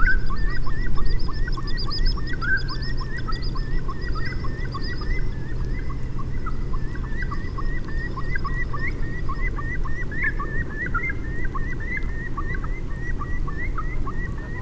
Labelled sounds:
Eurasian Curlew (Numenius arquata)